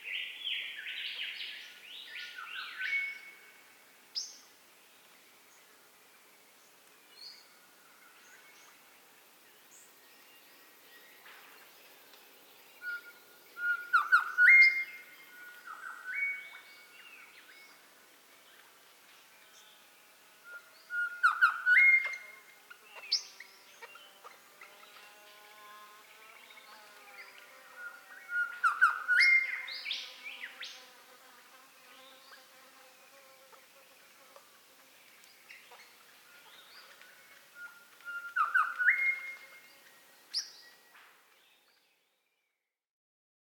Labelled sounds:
Grey Shrikethrush (Colluricincla harmonica)
- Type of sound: song